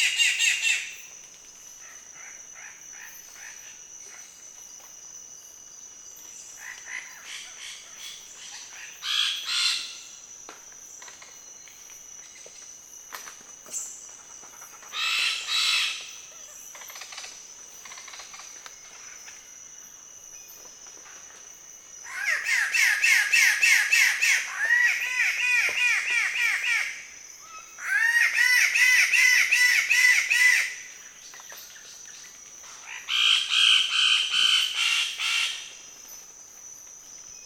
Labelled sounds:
Standardwing (Semioptera wallacii)
- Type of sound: song